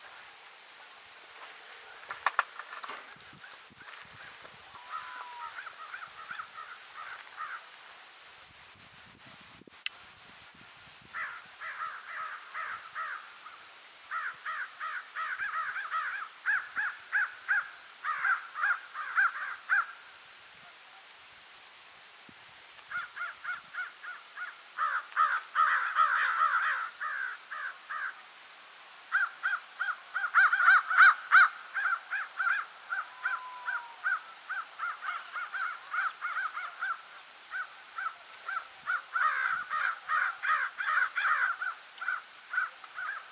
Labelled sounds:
Common Loon (Gavia immer)